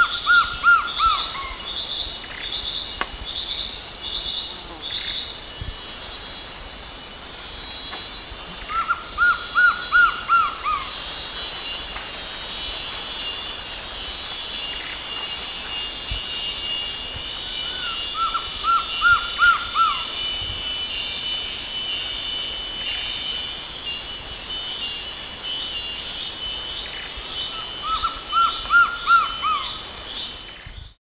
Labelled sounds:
Collared Trogon (Trogon collaris)
- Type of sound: song